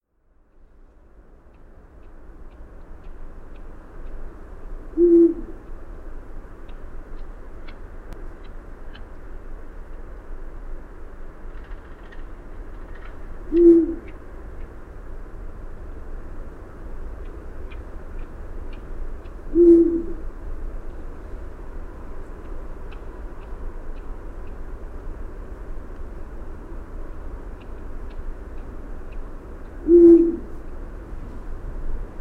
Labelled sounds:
Eurasian Eagle-Owl (Bubo bubo)
- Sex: male
- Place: Jönköping, Jönköpings län, Sweden
- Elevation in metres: 150
- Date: 2016-02-26 18:00